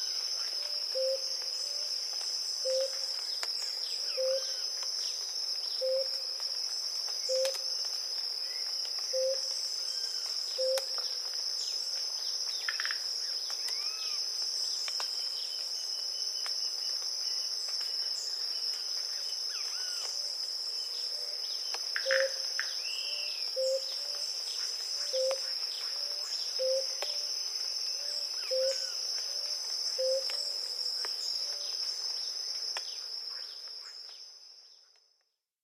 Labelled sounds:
Blue Ground Dove (Claravis pretiosa)
- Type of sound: song